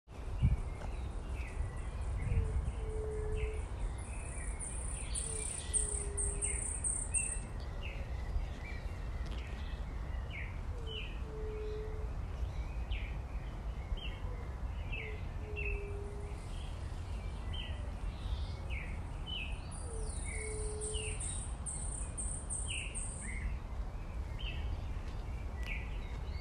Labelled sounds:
White-tipped Dove (Leptotila verreauxi)
- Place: Buenos Aires, Comuna 13, Buenos Aires, Argentina
- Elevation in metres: 10
- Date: 2023-10-24 04:30